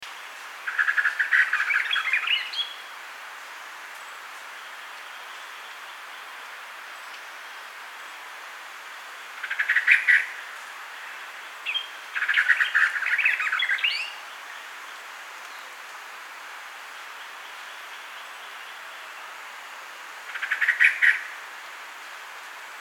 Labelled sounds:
Little Greenbul (Eurillas virens)
- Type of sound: song
- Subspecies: zombensis
- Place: Amani Forest Reserve, Road to Amani from Muheza, Tanga Region, Tanzania
- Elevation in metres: 420
- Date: 2017-10-18 09:39